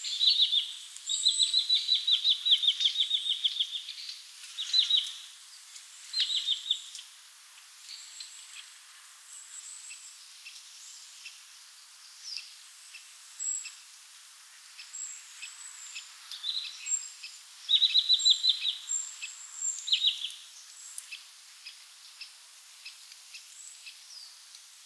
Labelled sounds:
Wood Sandpiper (Tringa glareola)